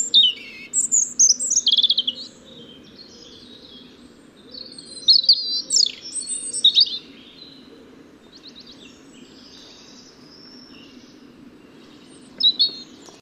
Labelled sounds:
European Robin (Erithacus rubecula)
- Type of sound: song